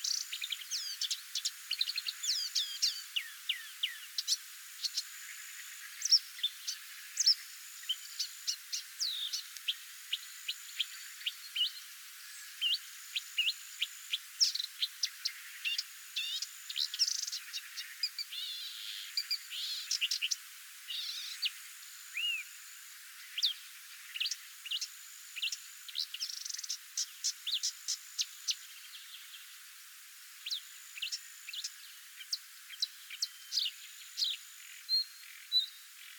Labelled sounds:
Marsh Warbler (Acrocephalus palustris)
- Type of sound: song